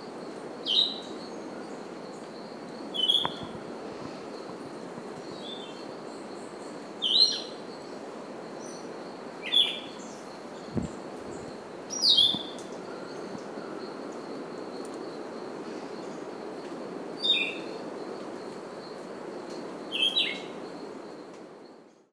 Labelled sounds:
Andean Solitaire (Myadestes ralloides)
- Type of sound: song